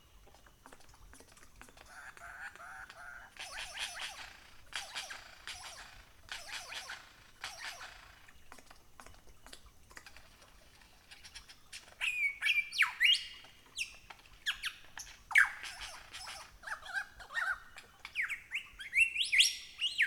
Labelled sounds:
Superb Lyrebird (Menura novaehollandiae)